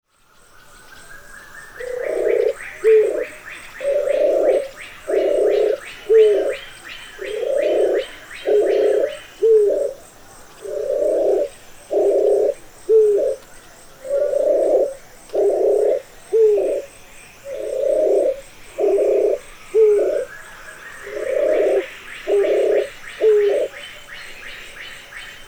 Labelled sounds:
Adamawa Turtle Dove (Streptopelia hypopyrrha)
- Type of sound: song
- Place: Wassadou, Tambacounda, Senegal
- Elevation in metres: 10
- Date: 2018-12-27 18:40
- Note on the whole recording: Songs from a bird perched fairly high in tall but fairly dry forest along the entrance road. Some talking in the background